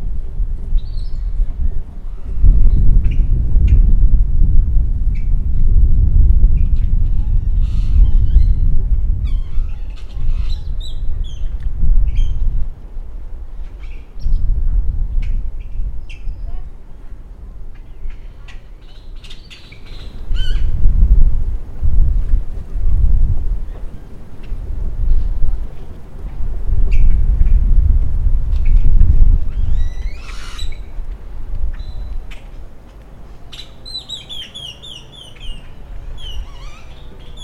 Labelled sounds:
Great-tailed Grackle (Quiscalus mexicanus)